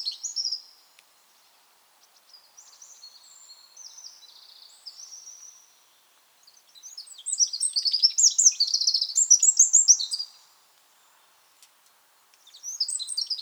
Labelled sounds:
Eurasian Wren (Troglodytes troglodytes)
- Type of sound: song